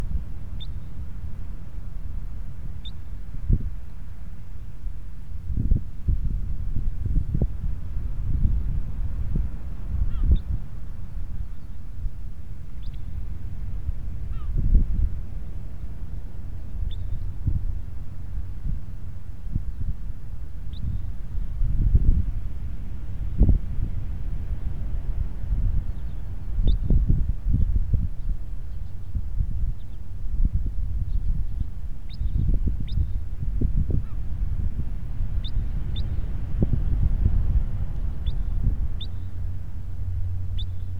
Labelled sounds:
Double-banded Plover (Charadrius bicinctus)
- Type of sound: call
- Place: Lower Hutt, Lower Hutt City, Wellington, New Zealand
- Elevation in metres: 10
- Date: 2015-11-01 14:30
- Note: Recording of a foraging adult which was close to another adult (probably a couple)